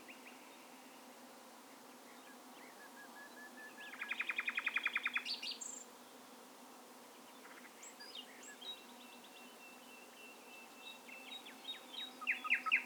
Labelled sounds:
Common Nightingale (Luscinia megarhynchos)
- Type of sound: song